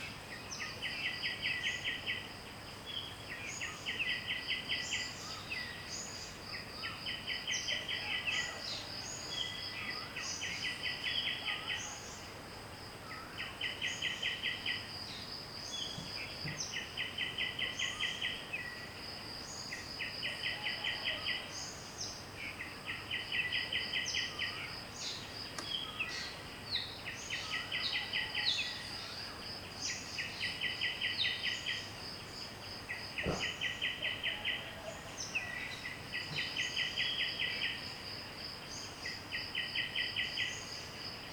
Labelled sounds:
Pin-striped Tit-Babbler (Mixornis gularis)
- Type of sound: song
- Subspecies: sulphureus
- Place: Sai Yok, Sai Yok District, Kanchanaburi, Thailand
- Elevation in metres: 90
- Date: 2022-02-06 06:30